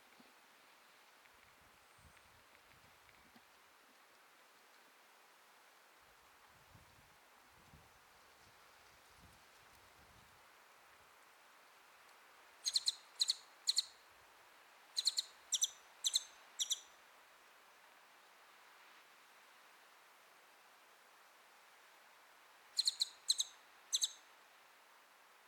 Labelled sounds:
Scimitar-billed Woodcreeper (Drymornis bridgesii)